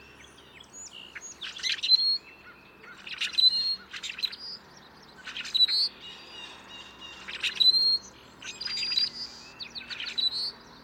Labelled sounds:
Rusty Blackbird (Euphagus carolinus)
- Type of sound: call
- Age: adult
- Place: Woodmont Orchard Hollis, Hillsborough County, New Hampshire, United States
- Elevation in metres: 120
- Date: 2021-03-28 09:00